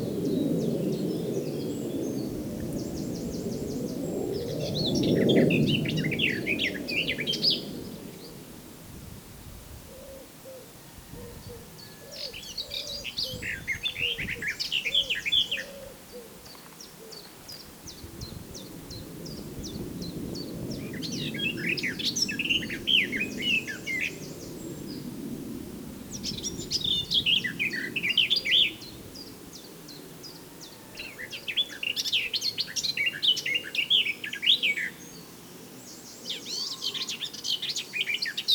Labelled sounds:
Garden Warbler (Sylvia borin)
- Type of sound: song